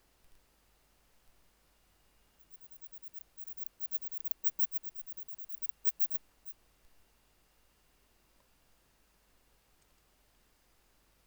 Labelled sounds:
Odontura stenoxypha
- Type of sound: calling song
- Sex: male
- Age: adult
- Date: 2010-04-27 23:00
- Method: studio recording
- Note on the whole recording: original filename: ODAR1025.wav, original species name: Odontura arcuata, Tier in großem Drosophila-Röhrchen; Drosophila-Röhrchen am Boden, Weibchen in Röhrchen in der Nähe